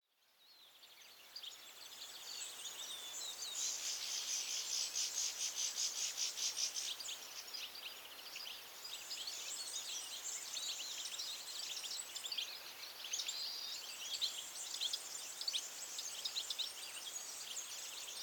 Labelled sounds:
European Goldfinch (Carduelis carduelis)
- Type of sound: song
- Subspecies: parva
- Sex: male
- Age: adult
- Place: Córdoba (near Santa Cruz), Córdoba, Andalucía, Spain
- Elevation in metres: 280
- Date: 2022-06-14
- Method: in the hand
- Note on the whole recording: Hábitat de olivar tradicional escarpado con vegetación en el suelo